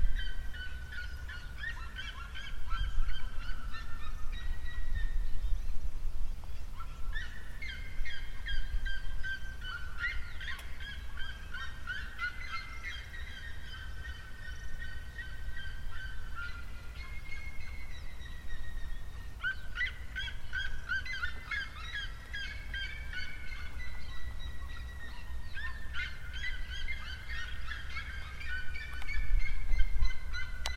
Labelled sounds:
Red-legged Seriema (Cariama cristata)
- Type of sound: song